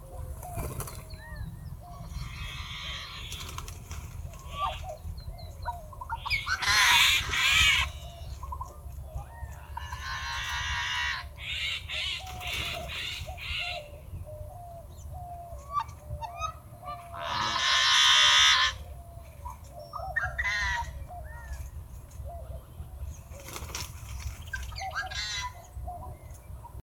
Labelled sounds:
Yellow-headed Blackbird (Xanthocephalus xanthocephalus)